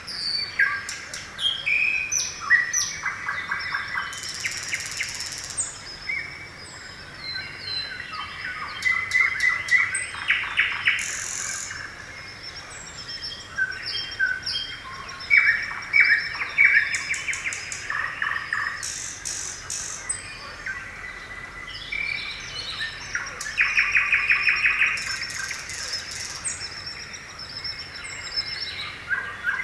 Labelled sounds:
Thrush Nightingale (Luscinia luscinia)
- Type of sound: song